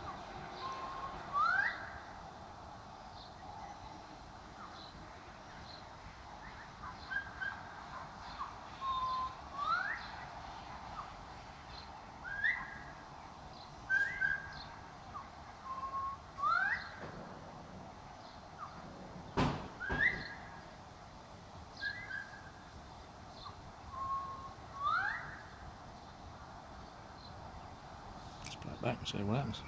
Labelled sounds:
Pied Currawong (Strepera graculina)
- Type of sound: song